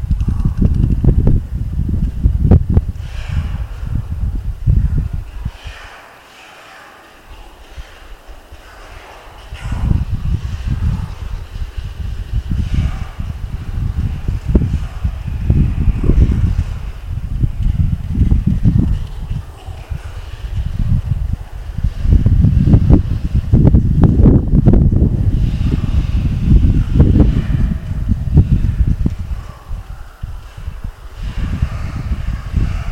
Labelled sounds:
Oilbird (Steatornis caripensis)
- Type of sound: song